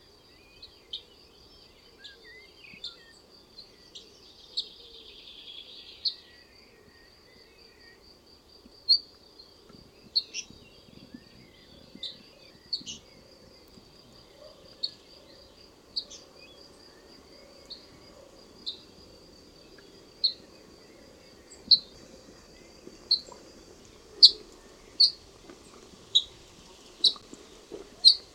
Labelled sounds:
Ortolan Bunting (Emberiza hortulana)
- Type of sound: call